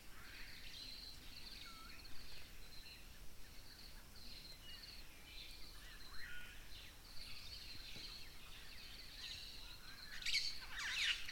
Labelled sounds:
Rüppell's Starling (Lamprotornis purpuroptera)
- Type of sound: dawn song